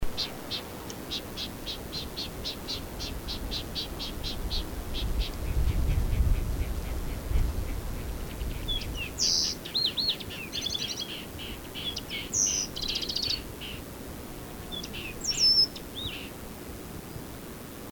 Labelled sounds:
Grass Wren (Cistothorus platensis)
- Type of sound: duet
- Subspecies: aequatorialis
- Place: Pichincha: Pasochoa, Ecuador
- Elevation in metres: 3250
- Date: 1990-08-11